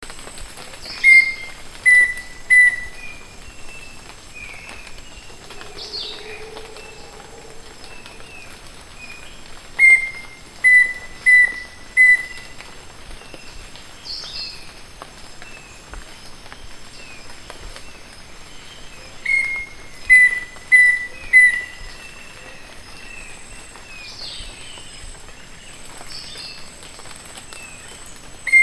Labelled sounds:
Black-faced Antthrush (Formicarius analis)
- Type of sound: song
- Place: Barrigones, Provincia de Puntarenas, Costa Rica
- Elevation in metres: 40
- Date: 2016-01-07 08:00